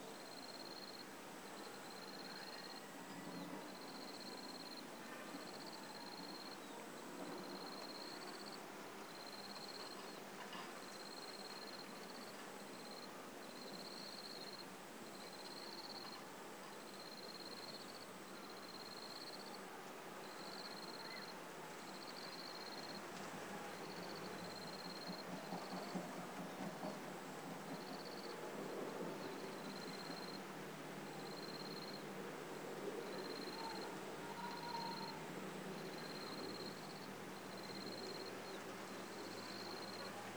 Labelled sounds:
Loxoblemmus parabolicus
- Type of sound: calling song